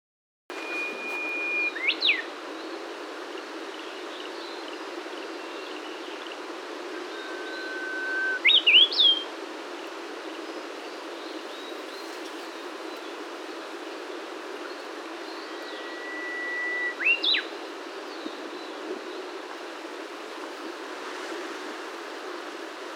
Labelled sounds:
Brown-flanked Bush Warbler (Horornis fortipes)
- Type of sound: song
- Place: Siyuan Caiyuan, Taichung City, Taiwan
- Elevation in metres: 1900
- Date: 2018-06-29 10:09
- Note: Tascam DR100 MKIII + Telinga Stereo Pro 8 MKII + 22" Paralobe About 10m away